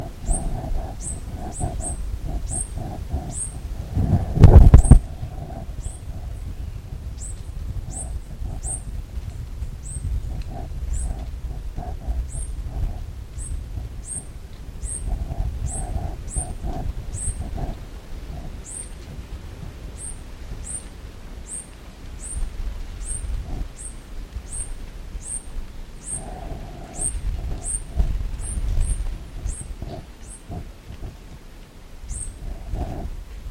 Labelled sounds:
Common Bush Tanager (Chlorospingus flavopectus)
- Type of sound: call
- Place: Ocaña, Agua de la Virgen, Cerro de la virgen, Norte de Santander, Colombia
- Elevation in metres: 1600
- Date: 2005-07-29 16:11
- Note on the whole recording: bandada de sotobosque